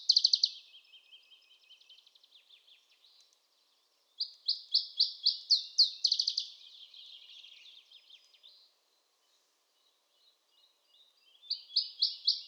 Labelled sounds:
Iberian Chiffchaff (Phylloscopus ibericus)
- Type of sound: song